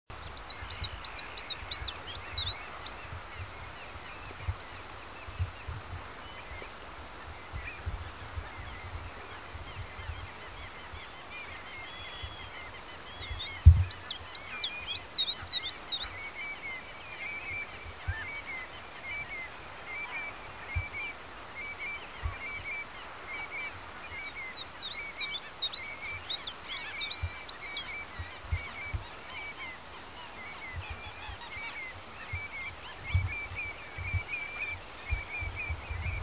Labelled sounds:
Common Chiffchaff (Phylloscopus collybita)
- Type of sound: song
- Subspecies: tristis
- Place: Malören, Norrbotten, Sweden
- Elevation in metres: 0
- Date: 2016-05-22 07:30